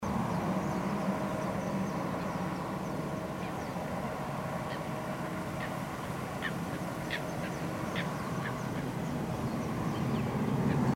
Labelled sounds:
Hawaiian Coot (Fulica alai)
- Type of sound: call
- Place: Kahuku, Honolulu County, Hawaii, United States
- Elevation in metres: 0
- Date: 2015-04-02 15:30
- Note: Vocalizations from a bird being chased by female Hawaiian Duck in roadside shrimp ponds